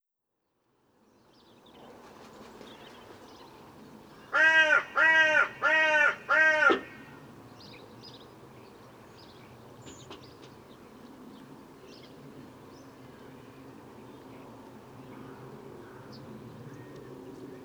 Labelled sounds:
Hooded Crow (Corvus cornix)
- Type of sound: call
- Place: Inch, Cork, County Cork, Ireland
- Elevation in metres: 90
- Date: 2022-12-26 16:00